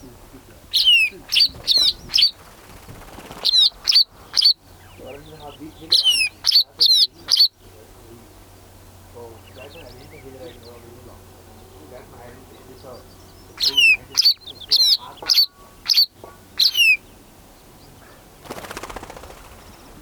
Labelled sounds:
Tibetan Snowfinch (Montifringilla henrici)
- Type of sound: song
- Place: Yushu, Qinghai, China
- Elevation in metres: 4500
- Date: 2013-06-09 11:00
- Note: Approximate location, birds seen in a pass at ca 4500 masl en route Yushu to Nangqian